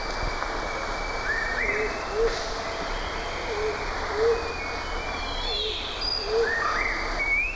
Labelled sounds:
Black-naped Fruit Dove (Ptilinopus melanospilus)
- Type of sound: song
- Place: Flores, Raren, Indonesia
- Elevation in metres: 450
- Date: 1997-08-08